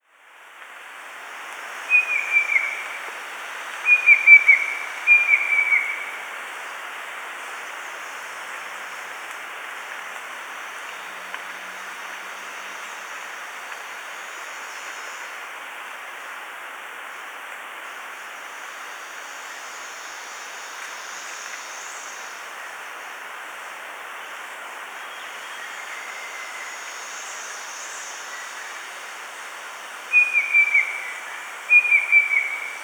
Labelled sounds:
Banded Bay Cuckoo (Cacomantis sonneratii)
- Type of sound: song
- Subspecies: sonneratii
- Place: Doi Inthanon National Park, KM 37.5, Thailand
- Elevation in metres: 1700
- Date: 2021-03-26 11:26